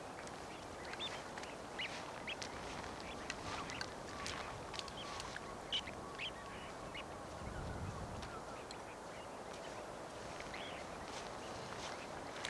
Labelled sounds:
Dunlin (Calidris alpina)